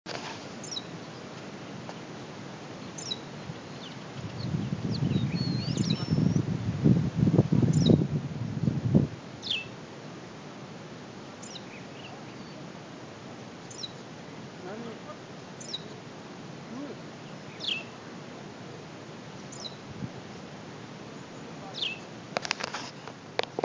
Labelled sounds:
Kenya Sparrow (Passer rufocinctus)
- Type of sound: call
- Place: Oldoinyo Sambu, Arusha, Tanzania
- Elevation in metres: 1400
- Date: 2018-12-01